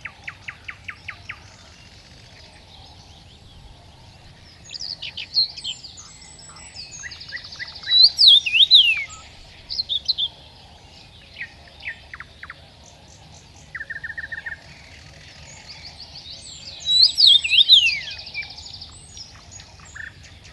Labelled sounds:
Common Rosefinch (Carpodacus erythrinus)
- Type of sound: call